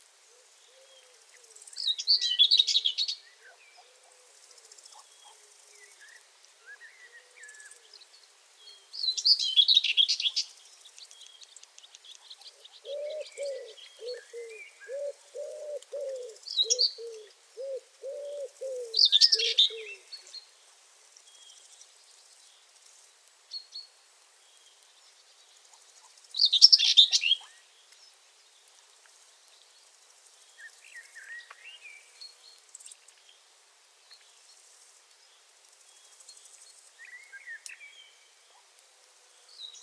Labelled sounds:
Common Whitethroat (Curruca communis)
- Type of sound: song